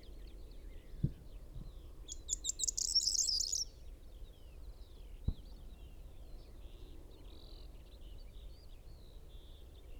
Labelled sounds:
Corn Bunting (Emberiza calandra)
- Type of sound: song